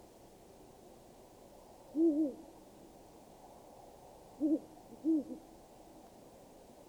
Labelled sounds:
Ural Owl (Strix uralensis)
- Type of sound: song
- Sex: male
- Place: Umeå stad, Västerbottens län, Sweden
- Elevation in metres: 10
- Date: 2018-03-31 20:30
- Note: No exact location given